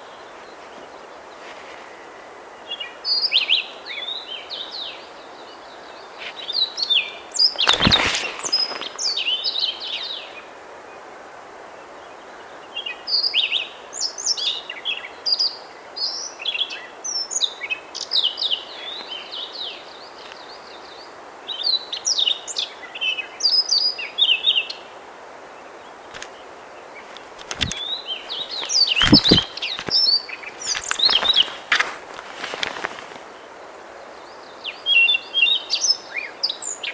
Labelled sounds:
Siberian Rubythroat (Calliope calliope)
- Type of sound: song